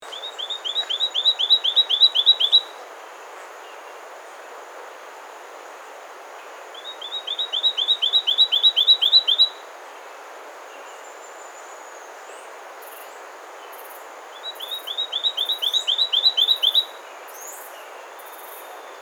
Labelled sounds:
Olivaceous Greenlet (Hylophilus olivaceus)
- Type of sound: song
- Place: Old Loja-Zamora road, Zamora-Chinchipe, Ecuador
- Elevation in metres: 1400
- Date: 2007-12-23 11:45